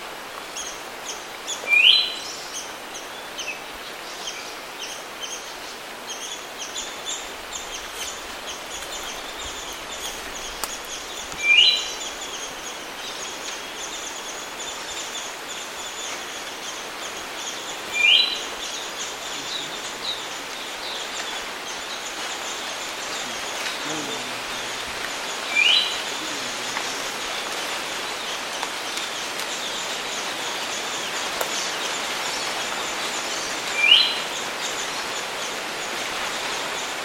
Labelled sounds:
Yellow-throated Whistler (Pachycephala macrorhyncha)
- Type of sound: song